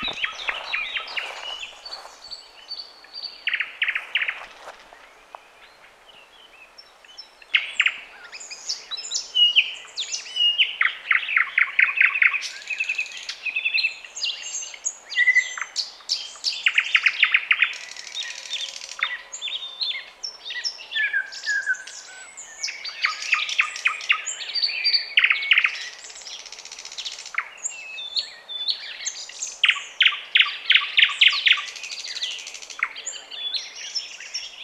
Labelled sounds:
Thrush Nightingale (Luscinia luscinia)
- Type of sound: song